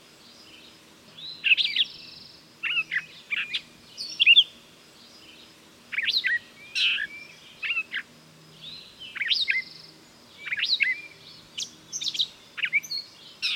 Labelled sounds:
Grey Catbird (Dumetella carolinensis)
- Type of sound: call, song
- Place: Lancy Brook Wetlands Brookline / Mason, Hillsborough County, New Hampshire, United States
- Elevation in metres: 110
- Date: 2021-06-26 09:00